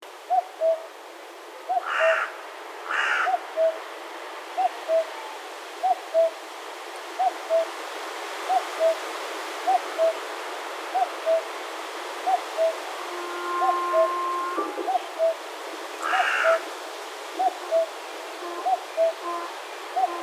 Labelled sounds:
Common Cuckoo (Cuculus canorus)
- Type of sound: song
- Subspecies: subtelephonus
- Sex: male
- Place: Zhualy District, Jambyl Province, Kazakhstan
- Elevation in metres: 2100
- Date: 2014-05-13 18:30